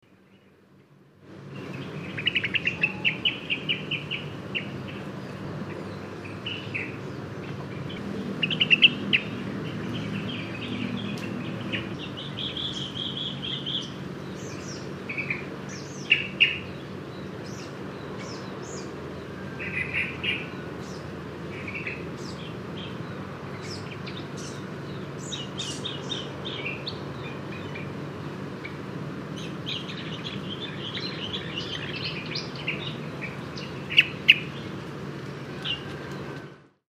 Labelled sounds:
Chestnut-headed Bee-eater (Merops leschenaulti)
- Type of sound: call
- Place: Gerokgak, Buleleng, Bali, Indonesia
- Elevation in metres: 0
- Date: 2009-07-26
- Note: Birds perched in roadside vegetation in farmland, hawking insects. Recording equipment: Telinga Pro 7 Stereo Dat mic, Tascam HD P2